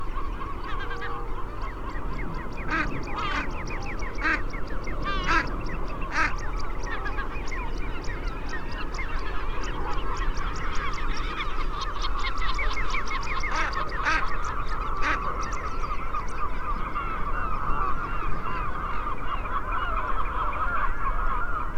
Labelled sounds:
Common Shelduck (Tadorna tadorna)
- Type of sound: call
- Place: Suffolk Coastal District, Suffolk, England, United Kingdom
- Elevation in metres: 0
- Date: 2010-05-10 05:44